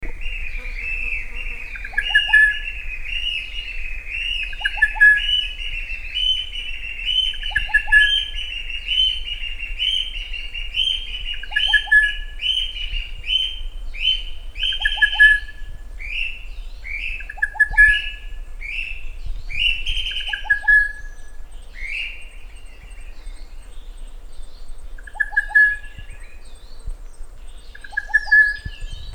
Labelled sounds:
Rufous Vanga (Schetba rufa)
- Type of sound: song
- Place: Ampijoroa Station, Ankarafonsika NP, Mahajanga Prov., Madagascar
- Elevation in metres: 70
- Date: 2020-12-20 08:45
- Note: Not totally sure what should be called a "song" or a "call" with this species